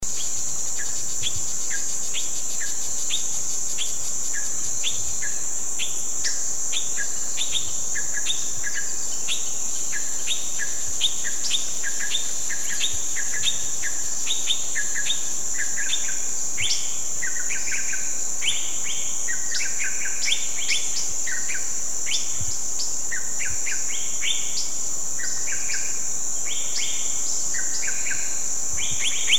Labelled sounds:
Selva Cacique (Cacicus koepckeae)
- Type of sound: call
- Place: Megantoni Camp 1, Cusco dept., Peru
- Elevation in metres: 840
- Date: 2004-04-29 16:30
- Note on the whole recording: Natural, then (at about 55 sec) 20 min after playback. 3-4 birds, only 2 of which vocalizing. Began over a patch of Guadua on hillside, then descended to stream-bed after playback. Usually in dead branches over Gynerium and Inga vegetation. At lowest, descended to 3-4m up. One observed prying open Gynerium stem with bill. Note calls at about 1:50, these may be alarm calls